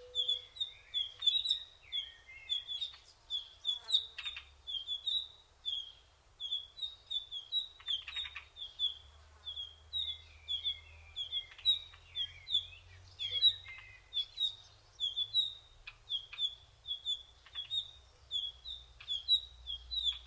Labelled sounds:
Blue Rock Thrush (Monticola solitarius)
- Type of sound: alarm call